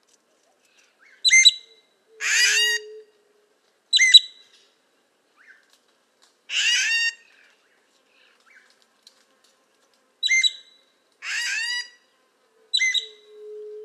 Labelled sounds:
Mexican Cacique (Cassiculus melanicterus)
- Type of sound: call